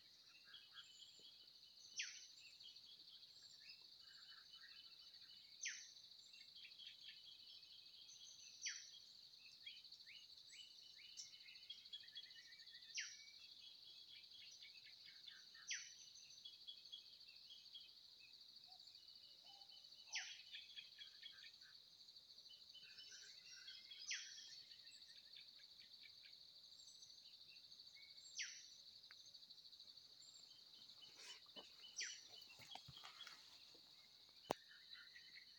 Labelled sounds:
Common Square-tailed Drongo (Dicrurus ludwigii)
- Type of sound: call